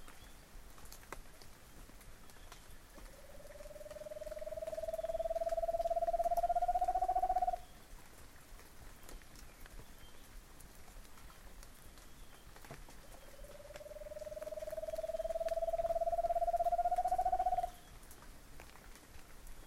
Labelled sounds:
Undulated Antpitta (Grallaria squamigera)
- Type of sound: song